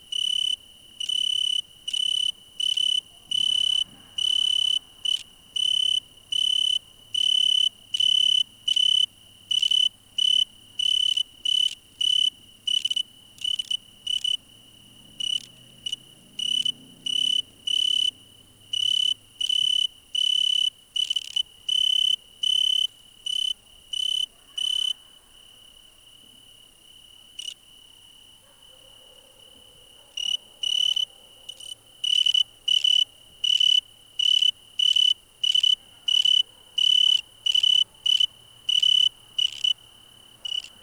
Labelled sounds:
Tree Cricket (Oecanthus pellucens)
- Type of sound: calling song
- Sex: male
- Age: adult
- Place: Ste Enimie, La Croze, France
- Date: 1993-08-04 22:00
- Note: opn.n.6-8, 21.8°C, setting: 8.0, social: m